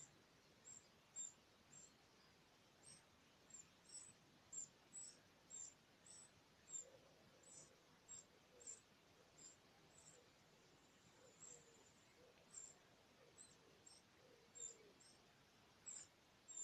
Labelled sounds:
Eurasian Wren (Troglodytes troglodytes)
- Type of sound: Juveniles